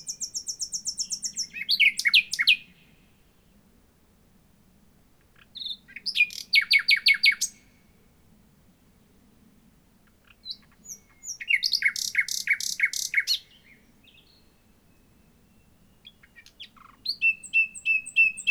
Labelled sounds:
Common Nightingale (Luscinia megarhynchos)
- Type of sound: song